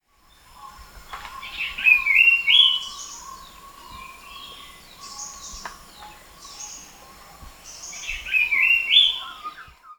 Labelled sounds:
White-chested Babbler (Pellorneum rostratum)
- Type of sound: song
- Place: Kampar Peninsula, Pelalawan Regency, Riau, Indonesia
- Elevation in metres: 20
- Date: 2020-09-30 07:00
- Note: HPF: 500 -6dB Noise Reduction: -5dB Amplify: -3dB